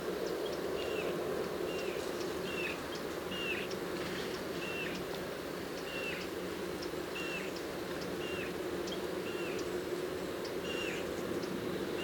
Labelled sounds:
Eurasian Bullfinch (Pyrrhula pyrrhula)
- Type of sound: call
- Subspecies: europaea
- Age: juvenile
- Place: Quinçay, Vienne, Nouvelle-Aquitaine, France
- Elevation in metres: 150
- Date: 2014-08-24 11:30
- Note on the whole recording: 1 juvenile calling, little calls adult at 0:03 , 0:04 , 0:09 , 0:17